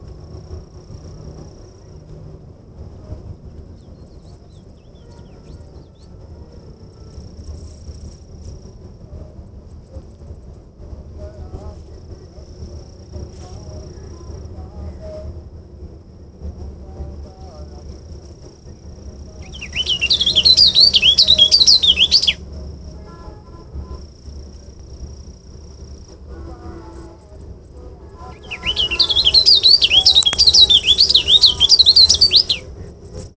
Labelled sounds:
Rufous-vented Grass Babbler (Laticilla burnesii)
- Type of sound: song